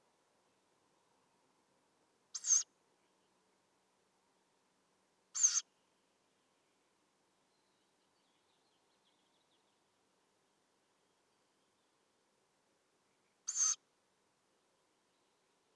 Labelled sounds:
Tawny Owl (Strix aluco)
- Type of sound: begging call